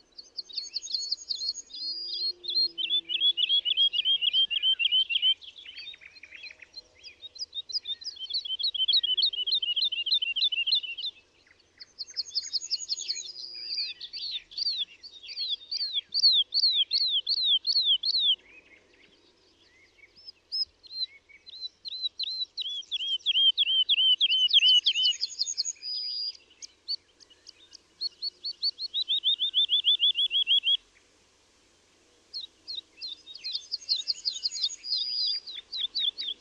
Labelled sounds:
Woodlark (Lullula arborea)
- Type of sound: song